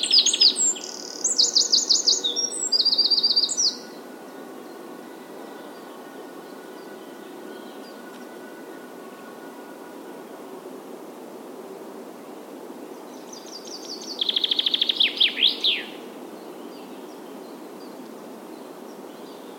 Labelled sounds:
Common Chaffinch (Fringilla coelebs)
- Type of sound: song